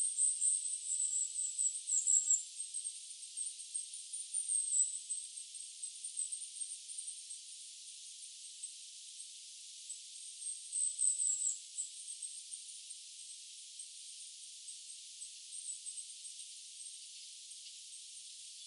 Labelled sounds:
Goldcrest (Regulus regulus)
- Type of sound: call